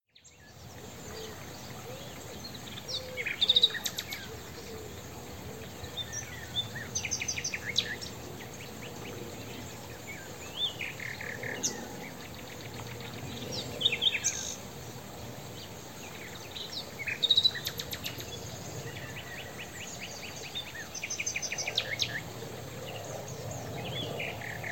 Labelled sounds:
Common Nightingale (Luscinia megarhynchos)
- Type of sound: song
- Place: Cuenca Alta del Manzanares (near Soto del Real), Madrid, Comunidad de Madrid, Spain
- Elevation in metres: 900
- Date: 2020-05-02 9:33